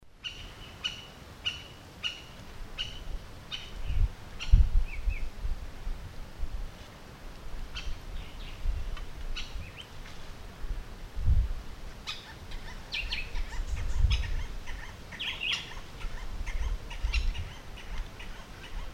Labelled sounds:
Yucatan Vireo (Vireo magister)
- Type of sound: song
- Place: End of Port Royal Rd., Jose Santos Guardiola, Bay Islands (Roatán), Honduras
- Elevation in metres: 10
- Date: 2014-06-08 06:30